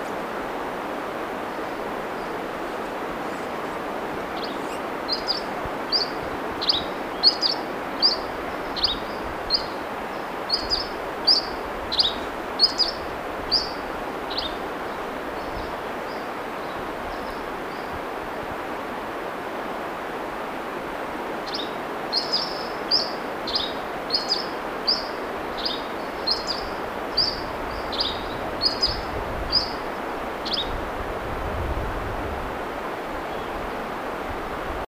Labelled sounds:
Patagonian Sierra Finch (Phrygilus patagonicus)
- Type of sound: song